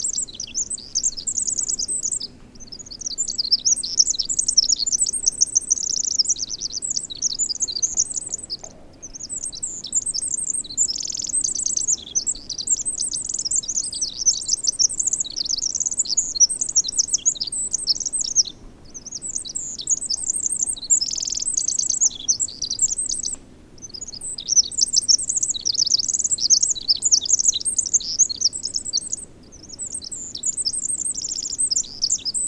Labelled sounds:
Pacific Wren (Troglodytes pacificus)
- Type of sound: song